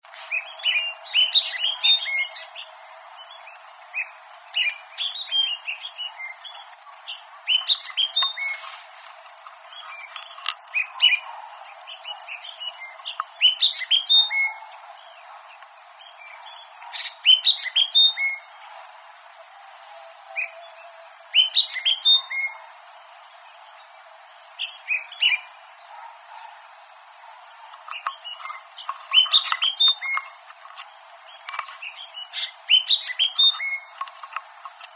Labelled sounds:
Chestnut Bulbul (Hemixos castanonotus)
- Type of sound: song
- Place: Daqing Valley, Hangzhou Shi, Zhejiang Sheng, China
- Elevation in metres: 110
- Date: 2013-06-10 10:00